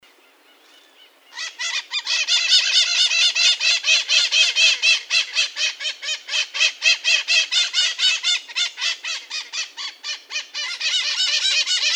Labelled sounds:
White-eyed Parakeet (Psittacara leucophthalmus)
- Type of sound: song
- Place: Pico da Caledônia, Nova Friburgo, RJ, Brazil
- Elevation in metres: 1540
- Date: 2018-11-02 15:30
- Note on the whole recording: Next to Camping Pico da Caledonia